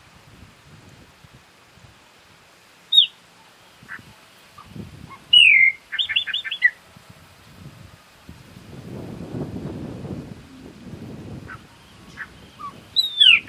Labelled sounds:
Chopi Blackbird (Gnorimopsar chopi)
- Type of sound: song